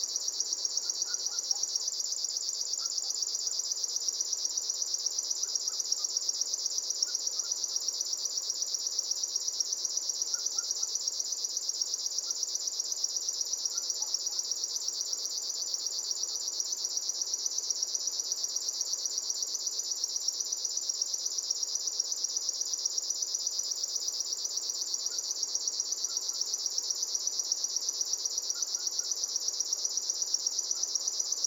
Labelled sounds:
River Warbler (Locustella fluviatilis)
- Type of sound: song